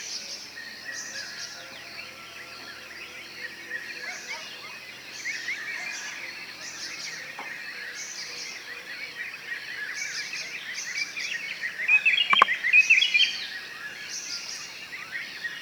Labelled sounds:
White-browed Robin-Chat (Cossypha heuglini)
- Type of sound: song